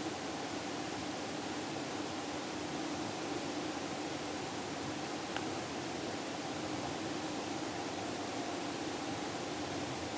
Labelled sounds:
Black Woodpecker (Dryocopus martius)
- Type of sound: drumming